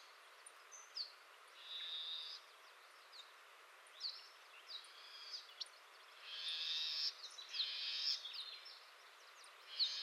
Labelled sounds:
Northern Pygmy Owl (Glaucidium californicum)
- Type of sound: song